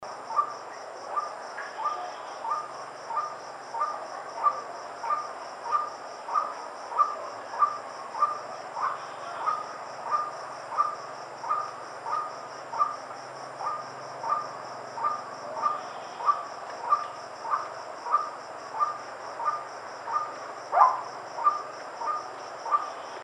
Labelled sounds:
White-breasted Waterhen (Amaurornis phoenicurus)
- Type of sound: call
- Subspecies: phoenicurus
- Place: North Siberut, Kepulauan Mentawai, West Sumatra, Indonesia
- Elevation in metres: 50
- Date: 2019-08-26 19:27